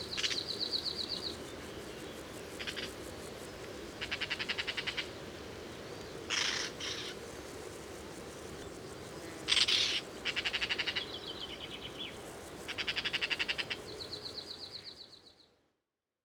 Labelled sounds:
Woodchat Shrike (Lanius senator)
- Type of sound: alarm call